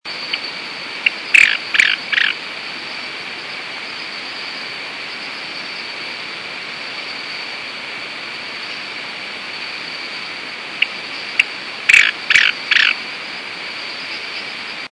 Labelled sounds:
Ochre-faced Tody-Flycatcher (Poecilotriccus plumbeiceps)
- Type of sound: song
- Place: Vale Verde, Gravatá, Pernambuco, Brazil
- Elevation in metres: 700
- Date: 2004-11-05 05:50